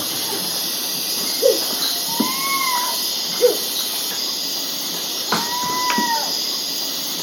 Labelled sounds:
Mottled Owl (Strix virgata)
- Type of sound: call, song
- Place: Cocle, Panama
- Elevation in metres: 800
- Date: 2012-08-25 19:30